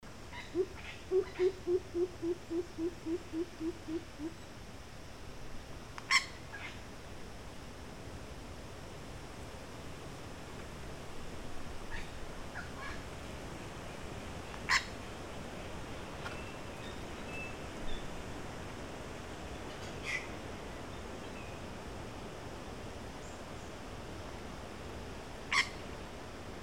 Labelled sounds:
Pheasant Coucal (Centropus phasianinus)
- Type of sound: call
- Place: Brisbane Water National Park, New South Wales, Australia
- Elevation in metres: 140
- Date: 2014-01-19 13:00
- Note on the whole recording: Recorded by Pindar Pool in Brisbane Water National Park. Microphone was left by the pool for around an hour. I was not there at the time of recording